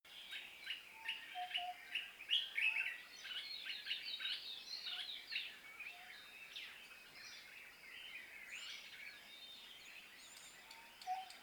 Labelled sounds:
Tropical Boubou (Laniarius major)
- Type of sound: song
- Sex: male
- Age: adult
- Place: Mbam et Djerem National Park, WCS headquarters, Cameroon
- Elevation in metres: 850
- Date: 2019-03-13 06:00
- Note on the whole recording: Same male as XC530247, but fourteen minutes later